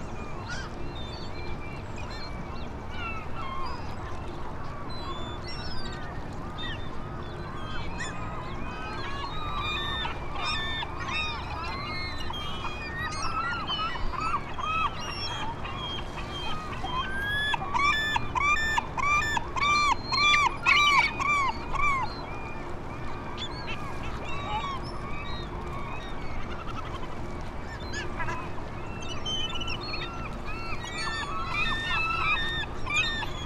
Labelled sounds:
Short-billed Gull (Larus brachyrhynchus)
- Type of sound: call